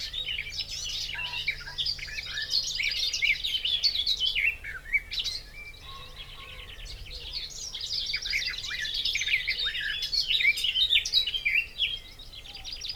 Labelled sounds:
Garden Warbler (Sylvia borin)
- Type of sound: song